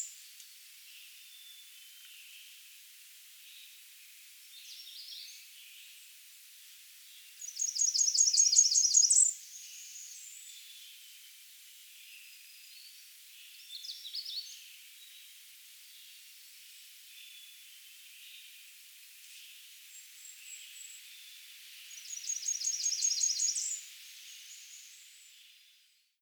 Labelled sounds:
Blackburnian Warbler (Setophaga fusca)
- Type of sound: song